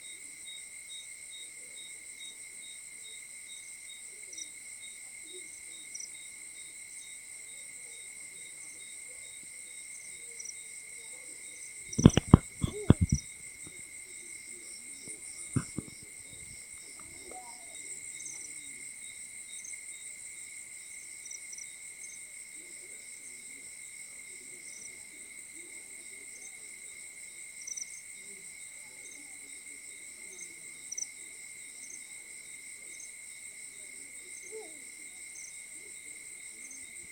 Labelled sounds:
Greyish Eagle-Owl (Bubo cinerascens)
- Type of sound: song